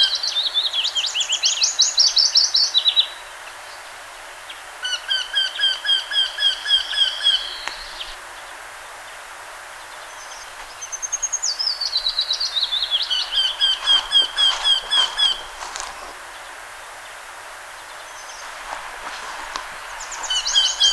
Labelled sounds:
Eurasian Wryneck (Jynx torquilla)
- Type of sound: song